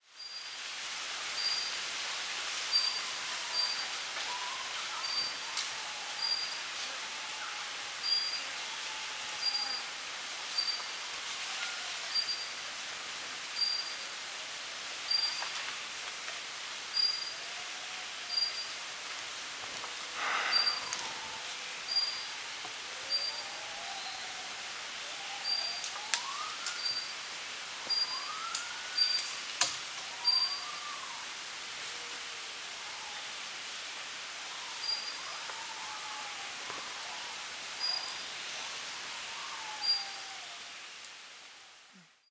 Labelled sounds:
Sakhalin Leaf Warbler (Phylloscopus borealoides)
- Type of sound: call
- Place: Khlong Suan, Khlong Saeng Wildlife Sanctuary, Suratthani Province, Thailand
- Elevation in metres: 140
- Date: 2015-03-15 12:00
- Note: Was a mystery, still sort of is. Reviewing Yap et al. in BirdingAsia and comparing the XC recordings myself, I am relatively certain that this individual is P. borealoides. This individual calls at ~4750hz. The difference in call frequency between the two species is striking ~5700hz vs ~4600hz, with very high level of significance (I used Audacity, Excel, t-test). Unfortunately the number of unequivocal recordings on or near breeding grounds which I used for comparison was a mere 6 individual birds for Pale-legged on the mainland and 6 for Sakhalin in Japan plus the Singapore record XC163797. A couple of exceptions: XC208869 is a recording on migration of an agitated bird that seems to have made call of both species. If they are the same individual, XC78272 & XC78273, also produced the call of both species. We need to do more recording in order to differentiate these with a greater degree of certainty